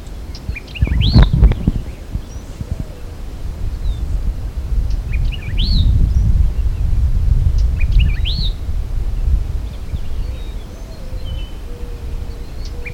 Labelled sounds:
White-eyed Vireo (Vireo griseus)
- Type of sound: song